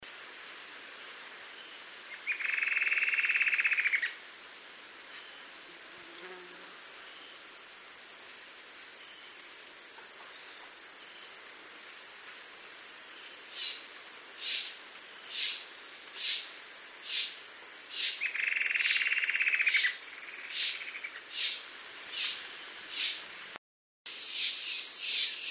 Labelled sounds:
Black-capped Antwren (Herpsilochmus atricapillus)
- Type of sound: call
- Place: RPPN Frei Caneca, Jaqueira, Pernambuco, Brazil
- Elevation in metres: 400
- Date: 2004-03-23 13:27
- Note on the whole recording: secondary scrub- natural and after playback